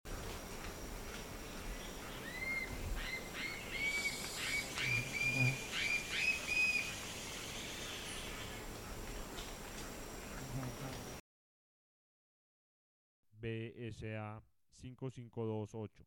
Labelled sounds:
Bronzy Jacamar (Galbula leucogastra)
- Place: PNN Chiribiquete, cunaré- Amú, Colombia
- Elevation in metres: 350
- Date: 2001-01-02